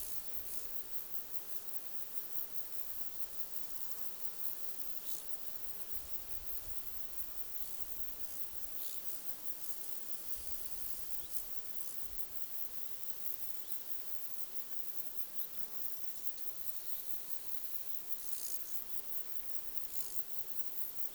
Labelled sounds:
Arcyptera fusca
- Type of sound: calling song